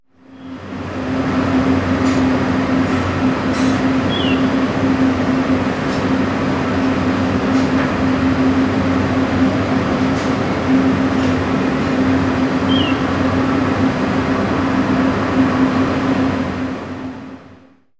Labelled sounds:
Little Ringed Plover (Charadrius dubius)
- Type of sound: flight call, nocturnal flight call
- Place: Castelnau-le-Lez, Hérault, Occitanie, France
- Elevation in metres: 40
- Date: 2020-04-04 22:00